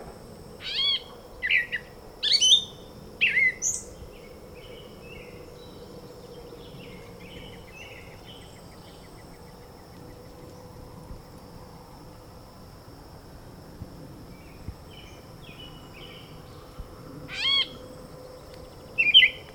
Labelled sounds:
Grey Catbird (Dumetella carolinensis)
- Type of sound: song